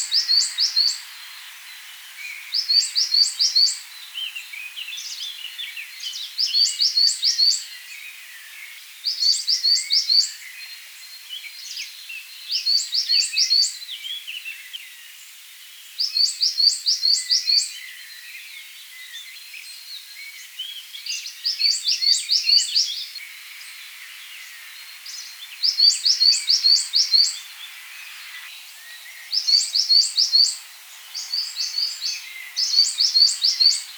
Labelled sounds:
Coal Tit (Periparus ater)
- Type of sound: song